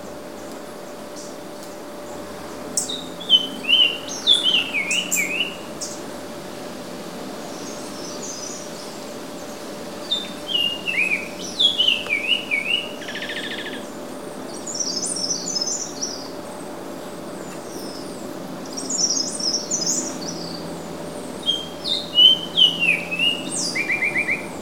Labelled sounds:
Black-thighed Grosbeak (Pheucticus tibialis)
- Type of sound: song